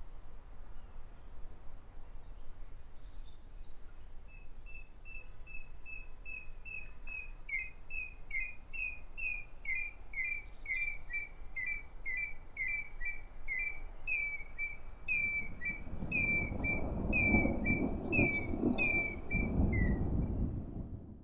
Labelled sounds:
African Grey Hornbill (Lophoceros nasutus)
- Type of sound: call